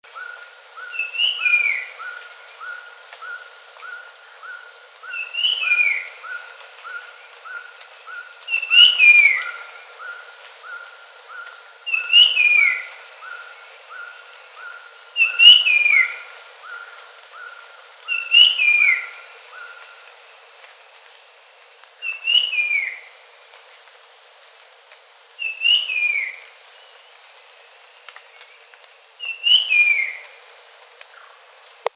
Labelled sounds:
Brown-capped Babbler (Pellorneum fuscocapillus)
- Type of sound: song
- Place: Sinharaja, Sri Lanka
- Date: 2000-03-06